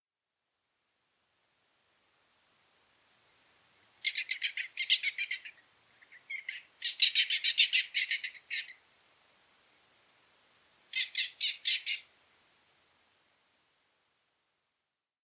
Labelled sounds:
Clapper Rail (Rallus crepitans)
- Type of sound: call
- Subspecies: crepitans
- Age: adult
- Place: Skidaway Island, Chatham County, GA USA, United States
- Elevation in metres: 0
- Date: 2020-12-02 06:30
- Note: This recording was made using an AudioMoth autonomous recording unit , left in a southeastern U.S. saltmarsh where the dominant vegetation is Spartina alterniflora for 3 days to record from 0500 to 0800 each day. The birds expected to be found inhabiting in the saltmarsh at this time of year are: Seaside Sparrow, Saltmarsh Sparrow, Clapper Rail, Red-winged Blackbird, Palm Warbler, Yellow-rumped (Myrtle) Warbler, Eastern Marsh Wren and a variety of shorebirds on the exposed shell beaches and mud exposed by the tides, as well as common wading birds. Recording the sparrows in an undisturbed environment was the primary goal